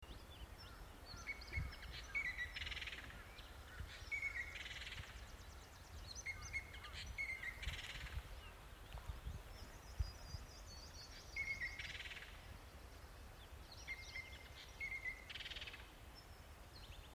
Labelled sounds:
Red-billed Blue Magpie (Urocissa erythroryncha)
- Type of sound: song?
- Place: Wanglang Nature Reserve, Sichuan, China
- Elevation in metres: 2590
- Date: 2010-05-13 10:00